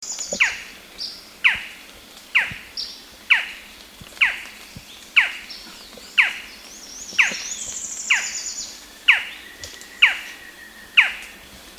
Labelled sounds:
Barred Forest Falcon (Micrastur ruficollis)
- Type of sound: call
- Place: Monte Alegre, Telêmaco Borba, Paraná, Brazil
- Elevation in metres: 850
- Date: 2016-08-17 05:30